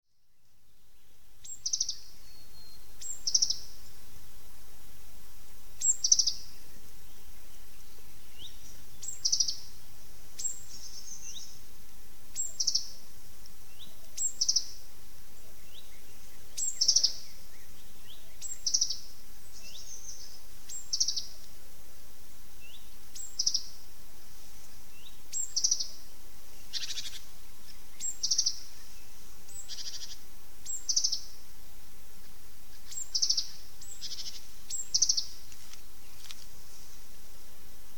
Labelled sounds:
Great Tit (Parus major)
- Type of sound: call
- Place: Enonkoski kirkonkylä, Southern Savonia, Finland
- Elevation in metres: 90
- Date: 2013-06-24 07:37